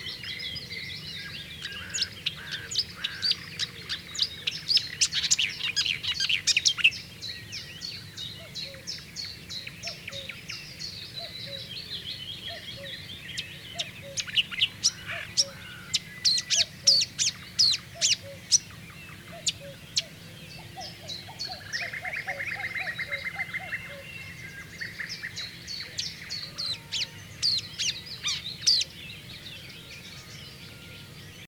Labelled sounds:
Marsh Warbler (Acrocephalus palustris)
- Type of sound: song